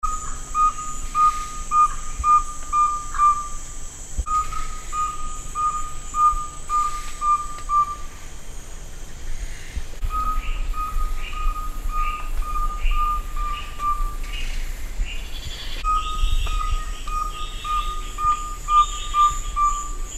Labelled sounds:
Rusty-belted Tapaculo (Liosceles thoracicus)
- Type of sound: call
- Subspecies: erithacus
- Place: Napo Wildlife Center, Orellana, Ecuador
- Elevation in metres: 200
- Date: 2010-12-04 09:50
- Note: an individual